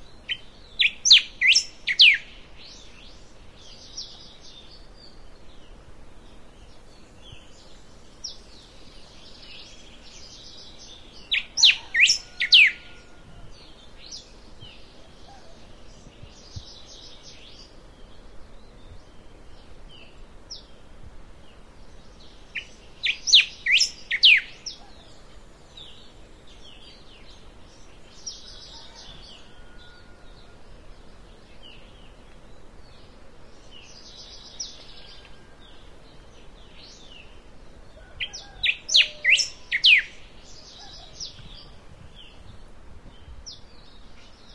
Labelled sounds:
Golden-billed Saltator (Saltator aurantiirostris)